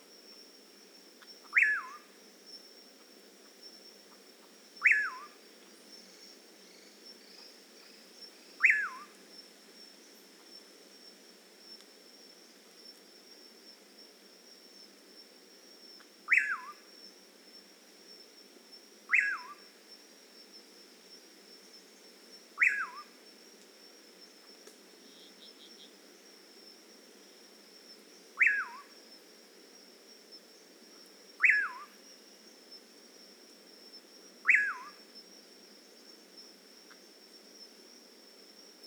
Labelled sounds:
Pauraque (Nyctidromus albicollis)
- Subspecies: albicollis
- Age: adult
- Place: Iguaí, Bahia, Brazil
- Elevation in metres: 950
- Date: 2020-10-16 18:00